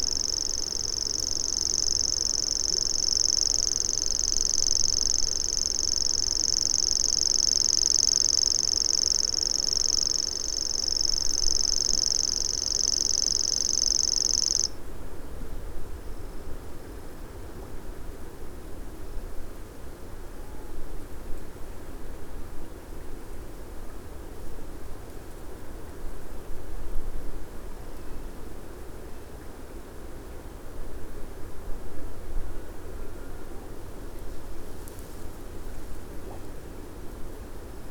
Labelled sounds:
Common Grasshopper Warbler (Locustella naevia)
- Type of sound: song